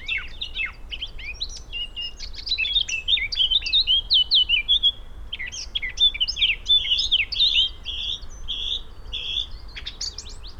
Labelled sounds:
Eurasian Blackcap (Sylvia atricapilla)
- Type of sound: song